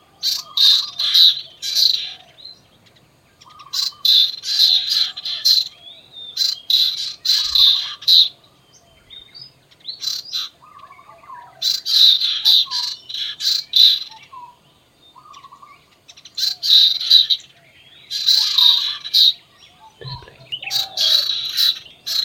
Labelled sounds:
Pin-striped Tit-Babbler (Mixornis gularis)
- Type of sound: call
- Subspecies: gularis
- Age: adult
- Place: Peninsular Malaysia (near Ipoh), Perak, Malaysia
- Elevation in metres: 140
- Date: 2021-01-21 09:00